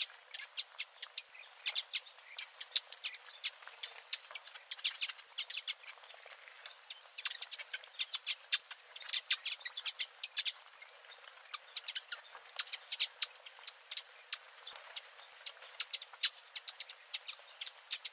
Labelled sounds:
Black-headed Weaver (Ploceus melanocephalus)